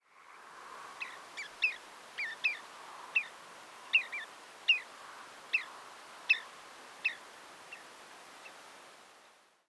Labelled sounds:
Eurasian Dotterel (Charadrius morinellus)
- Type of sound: flight call
- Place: Lahe, Peipsiääre Parish, Tartu maakond, Estonia
- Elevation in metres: 30
- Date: 2022-09-18 09:30
- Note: Flock of 3 birds. HPF NR